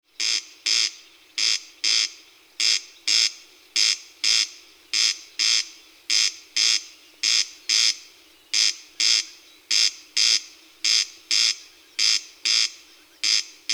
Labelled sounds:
Corn Crake (Crex crex)
- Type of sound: song
- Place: Hornborgasjön, Västra Götaland, Sweden
- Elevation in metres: 120
- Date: 1966-06-10 00:00